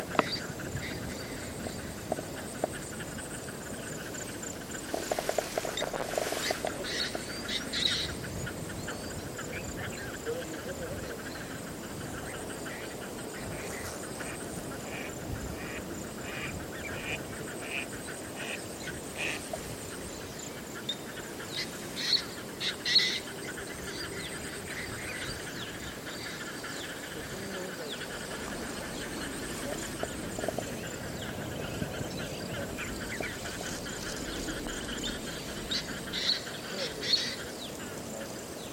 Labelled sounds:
Painted Francolin (Francolinus pictus)
- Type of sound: song
- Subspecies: pictus
- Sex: male
- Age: adult
- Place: Bhose, Pune, Maharashtra, India
- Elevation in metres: 600
- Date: 2011-08-03 18:30